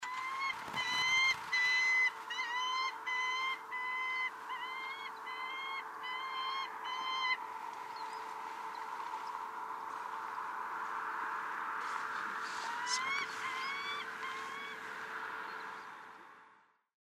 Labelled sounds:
Saker Falcon (Falco cherrug)
- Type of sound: call
- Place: Qumalay area, Qinghai, China
- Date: 2019-07-16 07:00